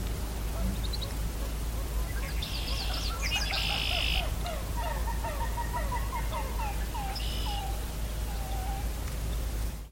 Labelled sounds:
Common Gallinule (Gallinula galeata)
- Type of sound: wipe-out
- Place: Saint-Louis-de-Gonzague, Beauharnois-Salaberry Regional County Municipality, Quebec, Canada
- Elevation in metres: 40
- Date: 2013-05-06 16:53